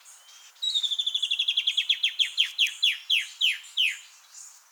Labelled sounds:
White-bellied Antbird (Myrmeciza longipes)
- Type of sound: song
- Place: Achiote Road, Colón, Panama
- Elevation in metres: 110
- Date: 2014-01-19 09:00